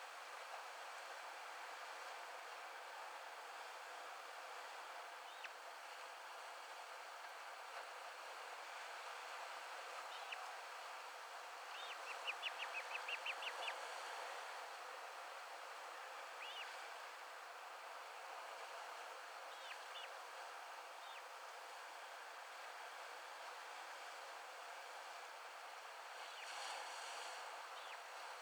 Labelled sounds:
Elliot's Storm Petrel (Oceanites gracilis)